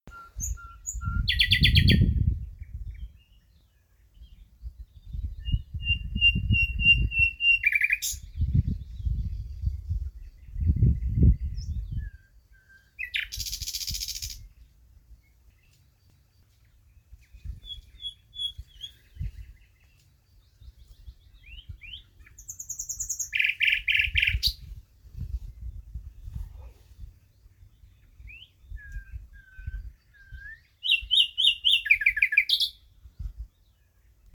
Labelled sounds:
Common Nightingale (Luscinia megarhynchos)
- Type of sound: song
- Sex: male
- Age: adult
- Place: Gmina Trzcianne (near Barwik), Powiat moniecki, Podlaskie, Poland
- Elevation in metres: 100
- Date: 2021-05-29 20:00